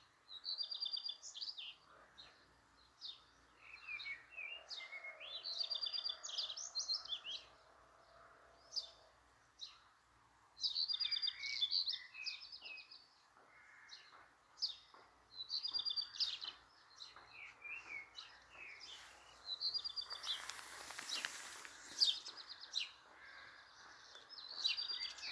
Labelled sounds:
Common Redstart (Phoenicurus phoenicurus)
- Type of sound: aberrant, song
- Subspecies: phoenicurus
- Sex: male
- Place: Binningen, Arlesheim, Basel-Landschaft, Switzerland
- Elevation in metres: 320
- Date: 2020-05-25 09:00
- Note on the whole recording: Mixed Singer